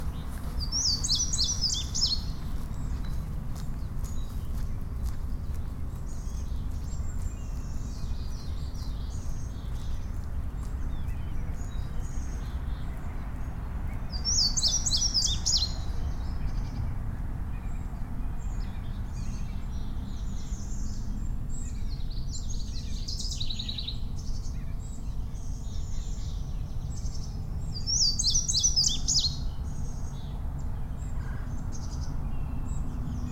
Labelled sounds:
Indigo Bunting (Passerina cyanea)
- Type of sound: song
- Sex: male
- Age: juvenile
- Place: Hyland Lake Park Reserve - Recreation Area (near Bloomington), Hennepin County, Minnesota, United States
- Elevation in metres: 260
- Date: 2020-06-20 08:00